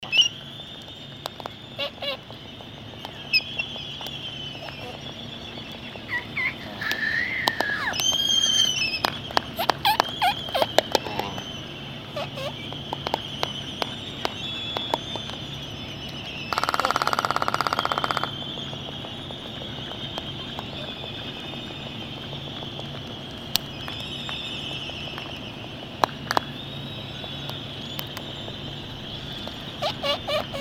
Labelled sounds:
Laysan Albatross (Phoebastria immutabilis)
- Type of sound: call, song
- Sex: female, male
- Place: Sand Island Midway Atoll, United States
- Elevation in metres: 10
- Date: 1997-12-25
- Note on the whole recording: Laysan pair dancing soundscape ... some mechanical noise in the background